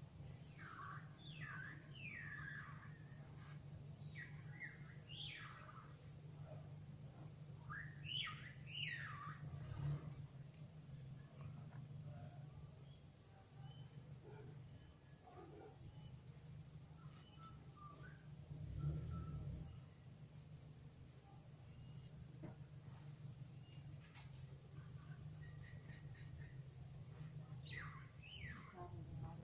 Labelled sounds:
Satin Bowerbird (Ptilonorhynchus violaceus)
- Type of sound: song